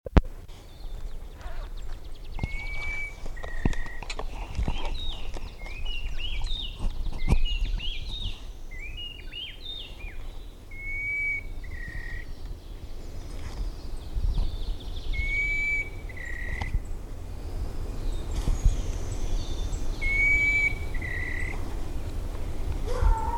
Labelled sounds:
Muisca Antpitta (Grallaria rufula)
- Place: Cerros Orientales-Quebrada La Vieja, Colombia
- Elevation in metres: 2900
- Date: 2000-05-16